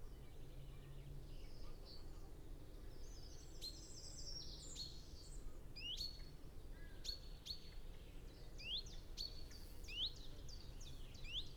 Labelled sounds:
Common Chiffchaff (Phylloscopus collybita)
- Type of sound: call